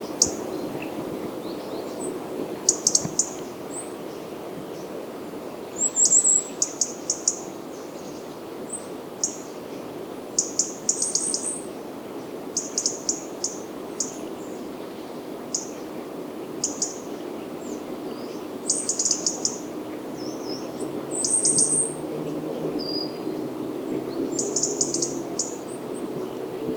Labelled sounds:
European Robin (Erithacus rubecula)
- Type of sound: call
- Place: Augsburg - Siebentischwald, Germany
- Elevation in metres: 500
- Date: 2012-09-08